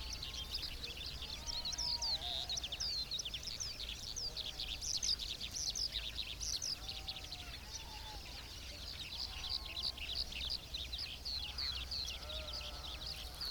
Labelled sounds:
Oriental Skylark (Alauda gulgula)
- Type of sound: song